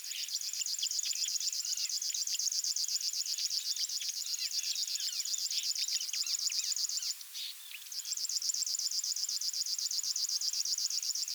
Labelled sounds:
River Warbler (Locustella fluviatilis)
- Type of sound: song